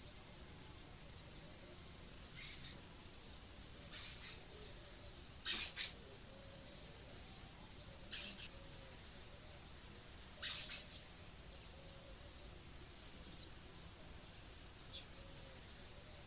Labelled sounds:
Lesser Kestrel (Falco naumanni)